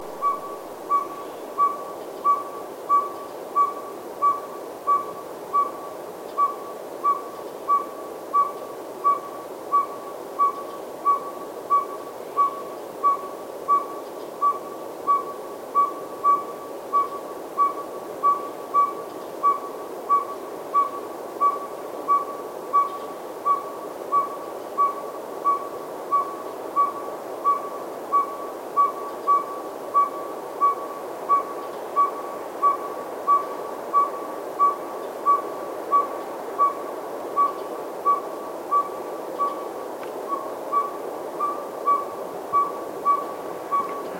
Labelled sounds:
Mountain Pygmy Owl (Glaucidium gnoma)
- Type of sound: call
- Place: Barfoot Park, Chiricahua Mountains, Cochise County, Arizona, United States
- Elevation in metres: 2500
- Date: 2014-11-09 15:42
- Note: Recorded right in the campground at a range of about 20 meters. Equipment: Olympus LS-10, Sennheiser ME62 microphone, and a Telinga 22 inch dish. Modifications to the file: cropped